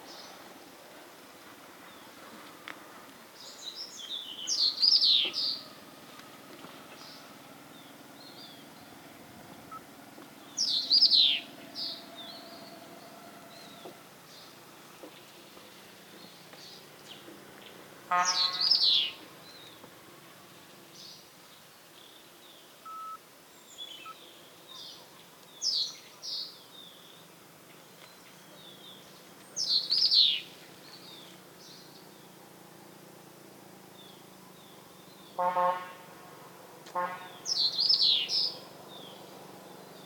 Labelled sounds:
Burmese Yuhina (Yuhina humilis)
- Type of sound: call
- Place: Kalaw, Taunggyi, Shan, Myanmar
- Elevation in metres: 1500
- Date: 2017-11-07 10:30